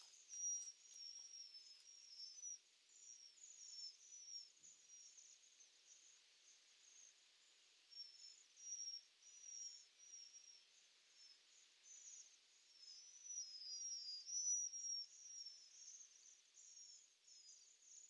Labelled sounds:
Japanese Waxwing (Bombycilla japonica)
- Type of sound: call